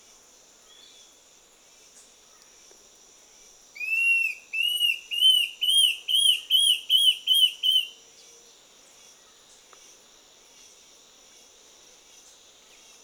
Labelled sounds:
Tufted Antshrike (Mackenziaena severa)
- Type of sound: song
- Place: São Francisco do Sul, Santa Catarina, Brazil
- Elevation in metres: 20
- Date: 2020-01-14 11:00